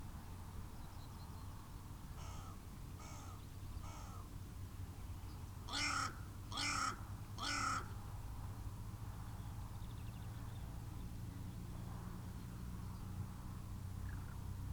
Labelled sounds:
Rook (Corvus frugilegus)
- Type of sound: call
- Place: Ryedale District (near West Lutton), North Yorkshire, England, United Kingdom
- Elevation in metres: 100
- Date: 2017-03-06 07:27
- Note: Rook call ... not filtered ... open lavalier mics clipped to hedgerow ... background noise